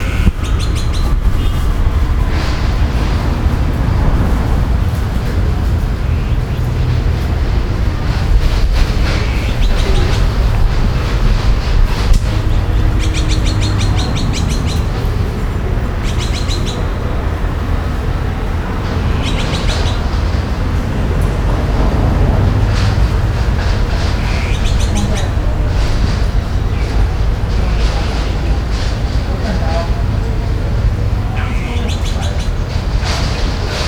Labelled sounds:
Azure-winged Magpie (Cyanopica cyanus)
- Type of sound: call, flight call
- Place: 梧棲漁港, Taiwan
- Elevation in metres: 0
- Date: 2024-04-27 12:26